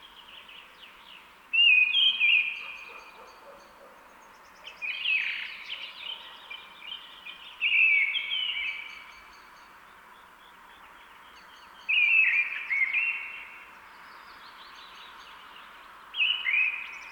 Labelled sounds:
Mistle Thrush (Turdus viscivorus)
- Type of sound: song